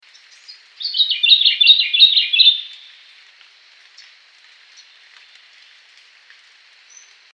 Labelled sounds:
Slaty Robin (Peneothello cyanus)
- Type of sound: song
- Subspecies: cyanus
- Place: Arfak Mountains, Indonesia
- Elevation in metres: 1600
- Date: 2009-08-08